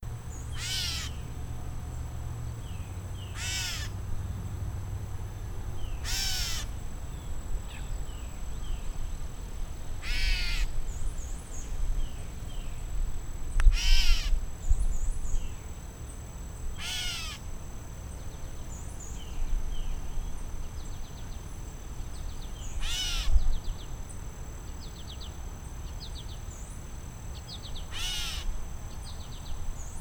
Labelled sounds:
Grey Catbird (Dumetella carolinensis)
- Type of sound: call
- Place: Avon, Hartford County, Connecticut, United States
- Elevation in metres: 80
- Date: 2017-09-01 10:57
- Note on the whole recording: A pair of catbirds was nesting in a bush about 1 m from the back deck. One of them came into view and called like this once every 45 minutes or so